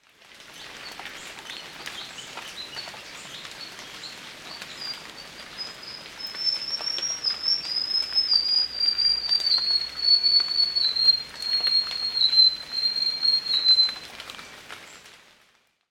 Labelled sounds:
Brown-breasted Gerygone (Gerygone ruficollis)
- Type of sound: song
- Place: near Kumul Lodge, Enga province, Papua New Guinea
- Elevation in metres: 2400
- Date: 2012-07-24 09:30